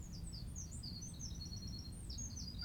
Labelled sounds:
Eurasian Wren (Troglodytes troglodytes)
- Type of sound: song
- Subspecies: troglodytes
- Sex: male
- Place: Flat Holm Helipad, Cardiff, Wales, United Kingdom
- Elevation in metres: 20
- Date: 2017-08-12 09:00